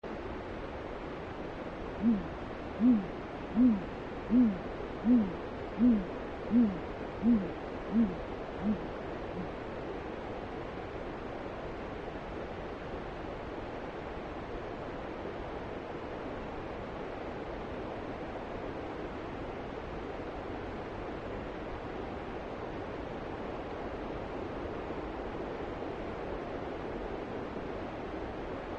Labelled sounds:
Great Grey Owl (Strix nebulosa)
- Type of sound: song
- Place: Birch Creek, Alaska, United States
- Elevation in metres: 419
- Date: 2013-08-05 23:47
- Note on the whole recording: About 40 seconds between calls. Habitat was lowland spruce forest with moss and shrub floor surrounded by scattered muskeg ponds. Second-order lowpass filter at 1500 Hertz applied to the original recording